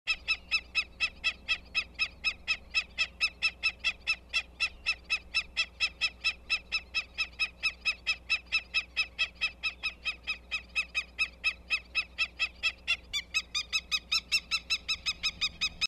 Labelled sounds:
Black-necked Stilt (Himantopus mexicanus)
- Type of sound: alarm call
- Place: Glendale Recharge Ponds, Maricopa County, Arizona, United States
- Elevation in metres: 320
- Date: 2014-05-19 10:51